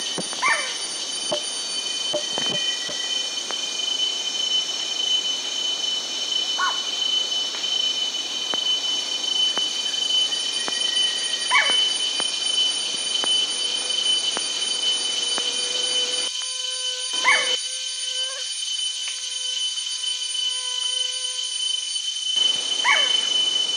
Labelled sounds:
Bornean Banded Pitta (Hydrornis schwaneri)